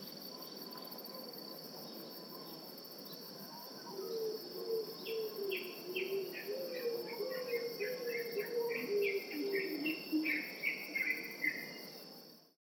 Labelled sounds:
Western Bronze-naped Pigeon (Columba iriditorques)